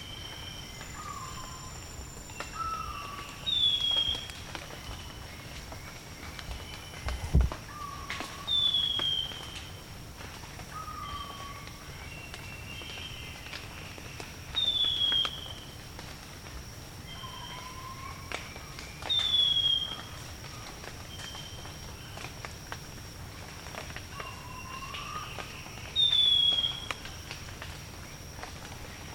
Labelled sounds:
Collared Gnatwren (Microbates collaris)